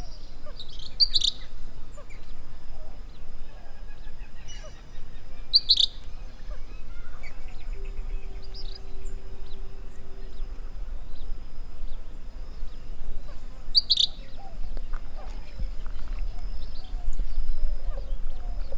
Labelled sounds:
Grey Kingbird (Tyrannus dominicensis)
- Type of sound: call